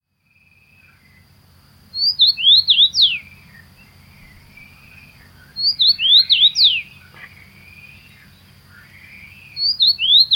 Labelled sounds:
Common Rosefinch (Carpodacus erythrinus)
- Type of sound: song
- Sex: male
- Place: Hepbacher-Leimbacher Ried, Markdorf FN, Bodenseekreis, Baden-Württemberg, Germany
- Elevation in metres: 440
- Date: 2016-05-28 10:00
- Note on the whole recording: 2Y-bird, migrating bird